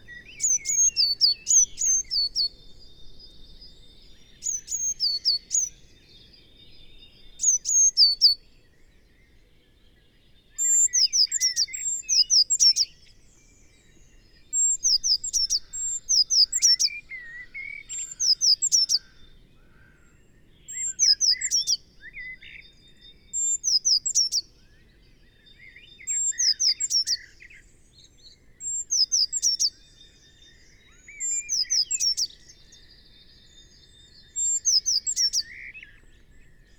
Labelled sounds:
Eurasian Blue Tit (Cyanistes caeruleus)
- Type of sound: song